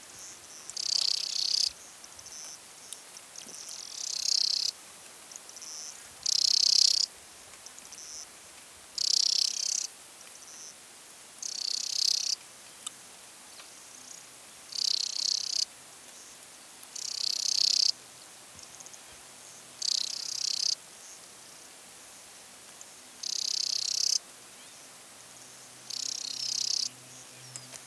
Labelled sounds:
Winding Cisticola (Cisticola marginatus)
- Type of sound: song
- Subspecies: nyansae
- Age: adult
- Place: Nairobi National Park, Nairobi County, Kenya
- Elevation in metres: 1600
- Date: 2023-11-30 14:06
- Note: Bird singing from top of bush in savannah near small stream. Recording amplified and high pass filter applied using Audacity